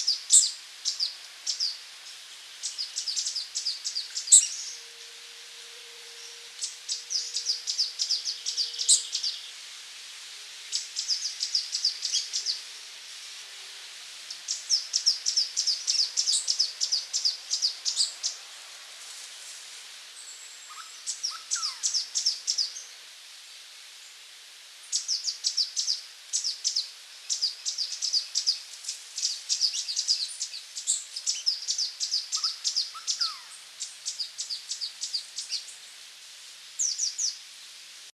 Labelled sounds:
Streak-capped Antwren (Terenura maculata)